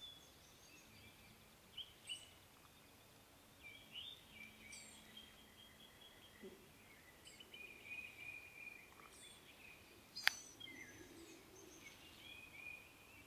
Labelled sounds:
Blue-grey Gnatcatcher (Polioptila caerulea)
- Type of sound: call